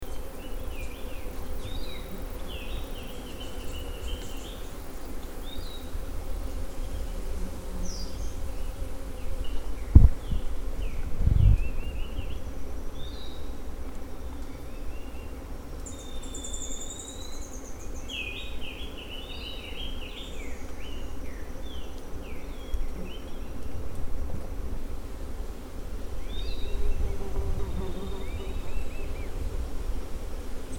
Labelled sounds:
Piratic Flycatcher (Legatus leucophaius)
- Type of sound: song
- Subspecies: leucophaius
- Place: Forestal Belga (Cruce Caballero), San Pedro, Misiones, Argentina
- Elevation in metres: 420
- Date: 2019-10-19 10:00